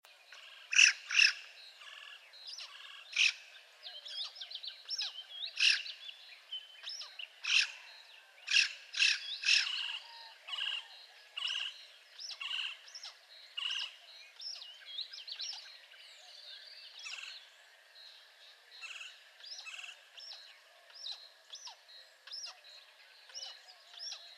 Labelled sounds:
Black-throated Magpie-Jay (Calocitta colliei)
- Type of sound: call
- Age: adult
- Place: Tesia, Rio Mayo, Sonora, Mexico
- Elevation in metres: 50
- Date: 2019-07-20 06:06
- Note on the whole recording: at least two birds; some quiet calls in between (e.g., after 0:38) loud outbursts; interval shortened at 3:57 and 4:38